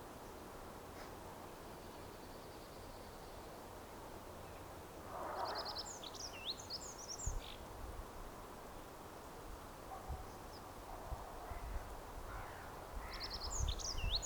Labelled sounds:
Olive-backed Pipit (Anthus hodgsoni)
- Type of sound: song